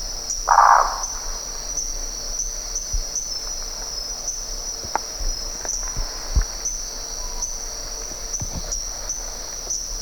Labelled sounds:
Moluccan Scops Owl (Otus magicus)
- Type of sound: call